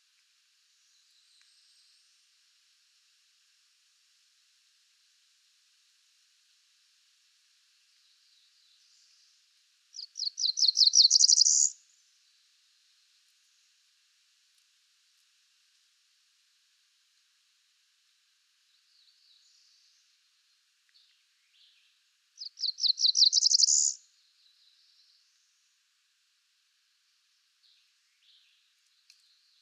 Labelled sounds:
Cerulean Warbler (Setophaga cerulea)
- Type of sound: song